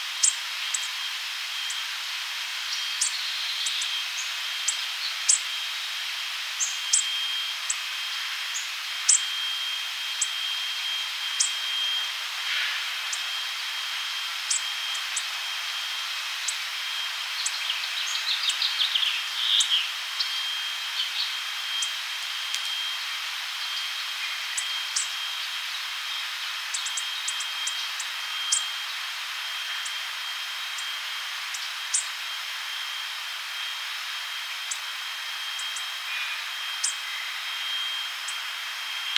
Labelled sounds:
American Bushtit (Psaltriparus minimus)
- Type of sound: call